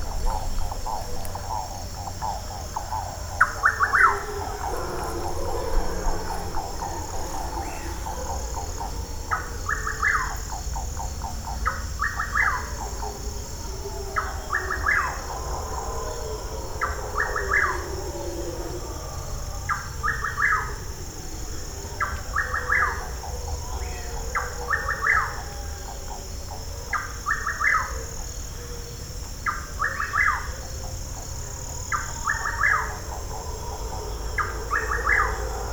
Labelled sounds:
Rufous Nightjar (Antrostomus rufus)